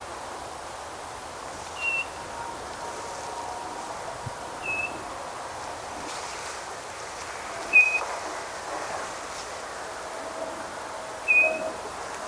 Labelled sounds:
European Golden Plover (Pluvialis apricaria)
- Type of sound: flight call
- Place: Hochfläche östlich Hochdorf an der Enz bei Ludwigsburg, Baden-Württemberg, Germany
- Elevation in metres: 340
- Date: 2013-11-14 09:30
- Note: Single bird flying north